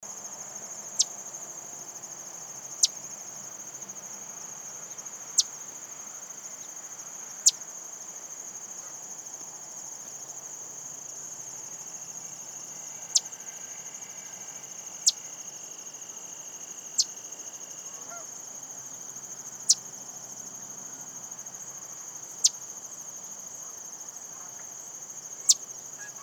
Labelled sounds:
Sedge Wren (Cistothorus stellaris)
- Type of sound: call
- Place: Prairie Green, Kane County, Illinois, United States
- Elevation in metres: 220
- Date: 2016-10-04 09:25
- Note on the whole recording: Same individual as XC337065